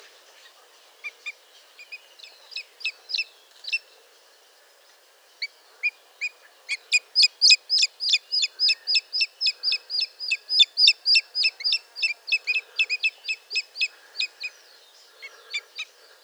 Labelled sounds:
Booted Eagle (Hieraaetus pennatus)
- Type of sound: flight call
- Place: Ervedal, Avis, Portalegre, Portugal
- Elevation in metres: 200
- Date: 2022-08-25 11:00